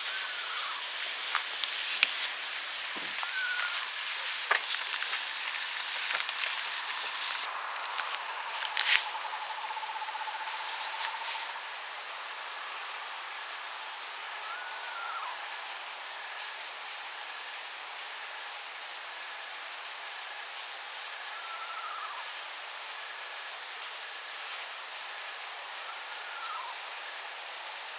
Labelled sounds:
Eastern Screech Owl (Megascops asio)
- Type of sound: song